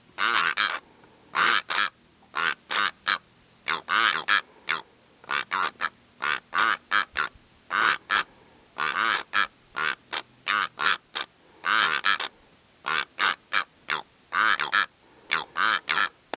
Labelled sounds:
Karoo Korhaan (Eupodotis vigorsii)
- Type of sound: call
- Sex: male
- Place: Graaff-Reinet, Western District, Eastern Cape, South Africa
- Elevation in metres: 800
- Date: 2014-09-07 11:30
- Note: Call of adult male in response to playback